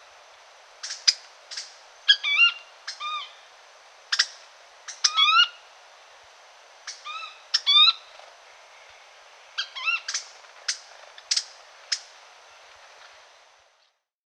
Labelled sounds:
Ruddy Spinetail (Synallaxis rutilans)